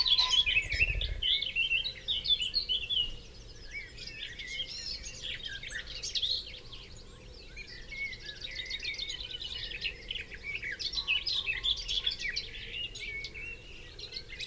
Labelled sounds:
Garden Warbler (Sylvia borin)
- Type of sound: song
- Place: Ryedale District (near West Lutton), North Yorkshire, England, United Kingdom
- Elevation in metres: 100
- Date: 2018-05-06 05:06
- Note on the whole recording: Garden warbler song soundscape ... not filtered ... open lavaliers clipped to branch ... background noise